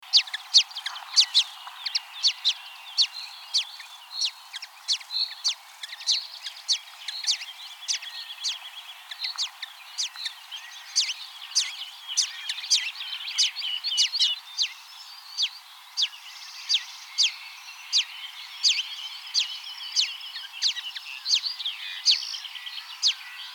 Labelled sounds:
Common Linnet (Linaria cannabina)
- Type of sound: begging call
- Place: Forêt Domaniale des Trois Pignons (near Arbonne-la-Forêt), Seine-et-Marne, Île-de-France, France
- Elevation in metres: 70
- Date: 2013-07-07 10:00